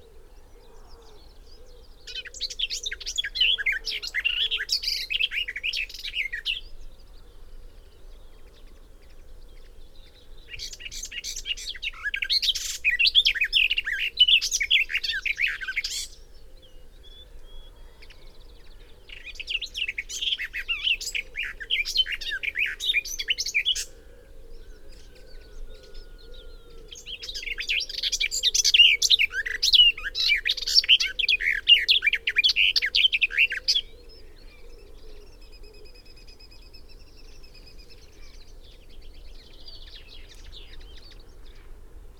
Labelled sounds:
Garden Warbler (Sylvia borin)
- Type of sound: song